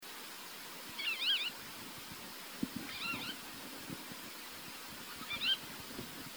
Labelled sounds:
Cape Bunting (Emberiza capensis)
- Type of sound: call
- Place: Clanwilliam, Cederberg, Western Cape, South Africa
- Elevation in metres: 800
- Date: 2017-07-01 06:00
- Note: A brief sequence from a Cape Bunting calling in the dawn mist of the Cederberg, from a prominent rock